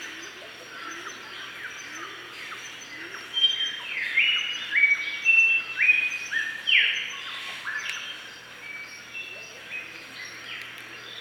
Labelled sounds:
Grey Whistler (Pachycephala simplex)
- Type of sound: song